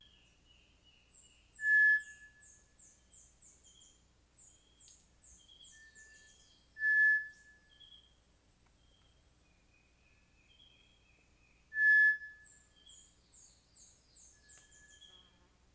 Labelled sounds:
Cinereous Tinamou (Crypturellus cinereus)
- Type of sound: song
- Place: PNN Chiribiquete, Solano, Caquetá, Colombia
- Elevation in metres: 350
- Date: 2001-02-01